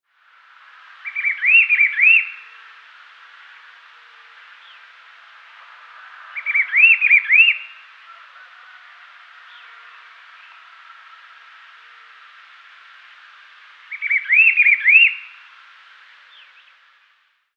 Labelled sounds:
Rufous-browed Peppershrike (Cyclarhis gujanensis)
- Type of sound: song
- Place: Est Puerto Valle, Ituzaingo, Corrientes, Argentina
- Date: 1989-09-15